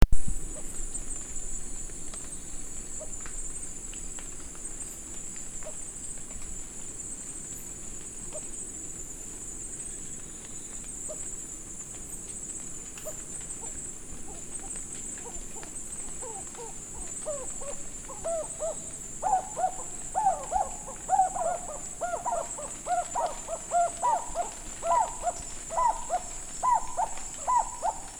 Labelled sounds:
Palau Owl (Otus podarginus)
- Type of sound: song
- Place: Crocodile Road, Peleliu, Palau
- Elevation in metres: 10
- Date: 2012-11-24 05:30
- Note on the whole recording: This pair called until past first light